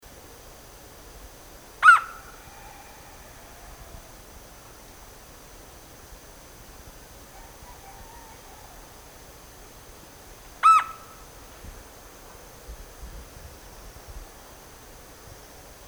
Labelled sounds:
Cuban Pygmy Owl (Glaucidium siju)
- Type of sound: call
- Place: Playa Larga, Cienaga de Zapata, Matanzas, Cuba
- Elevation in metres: 10
- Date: 2018-01-09 05:00